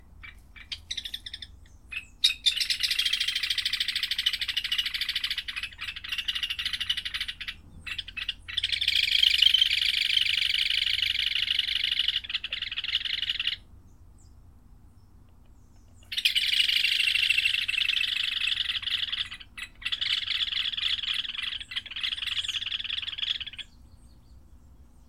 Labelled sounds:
Russet-crowned Crake (Rufirallus viridis)
- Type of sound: song
- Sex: female, male
- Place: Botucatu, São Paulo, Brazil
- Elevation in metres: 800
- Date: 2019-07-30 11:00